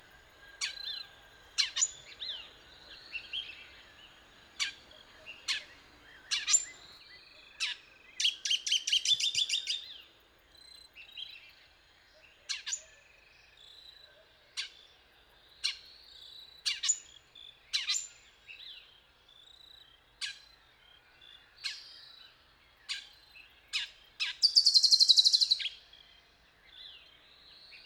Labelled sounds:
White-throated Towhee (Melozone albicollis)
- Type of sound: dawn song
- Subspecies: albicollis
- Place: Oaxaca, San Augustin Etla, terreno de Golf, Mexico
- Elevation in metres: 1700
- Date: 2022-06-26 06:27
- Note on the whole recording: wildtronics mono amplified Tascam Dr05